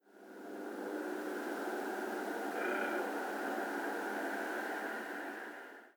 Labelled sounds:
Great Crested Grebe (Podiceps cristatus)
- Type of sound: flight call
- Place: Tychy Hetmańska (near Tychy), Tychy, śląskie, Poland
- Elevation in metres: 260
- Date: 2019-08-30 22:00